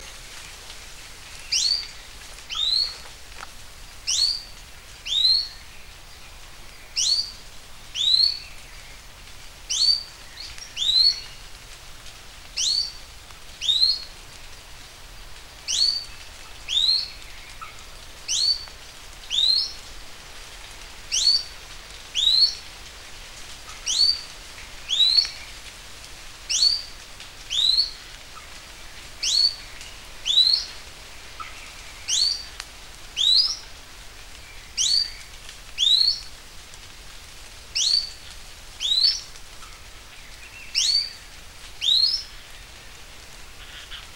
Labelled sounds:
Ochre-cheeked Spinetail (Synallaxis scutata)